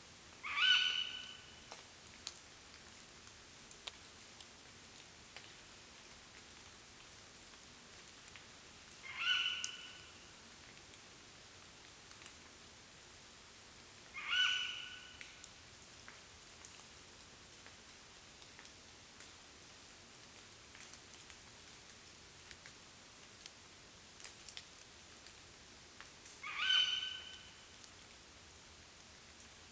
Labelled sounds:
Tawny Owl (Strix aluco)